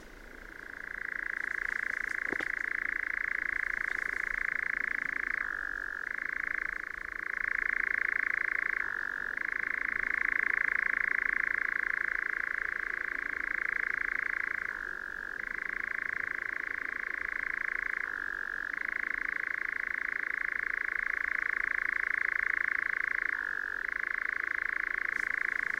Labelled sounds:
European Nightjar (Caprimulgus europaeus)
- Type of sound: song
- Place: Boddestorp, Karlshamn Municipality, Blekinge County, Sweden
- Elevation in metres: 30
- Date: 2022-06-28 23:30